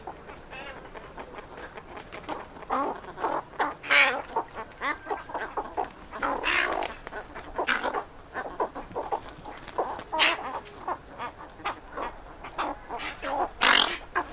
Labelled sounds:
Western Cattle Egret (Bubulcus ibis)
- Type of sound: call
- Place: La Puebla del Río, Sevilla, Andalucía, Spain
- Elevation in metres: 10
- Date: 2016-02-07 18:30